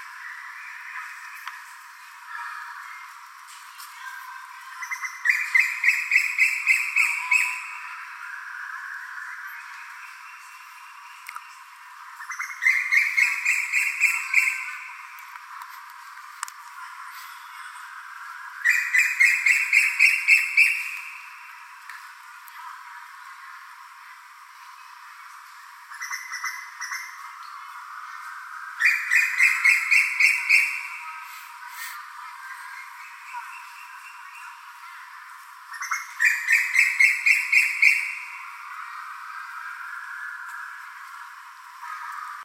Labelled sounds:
Asian Koel (Eudynamys scolopaceus)
- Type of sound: call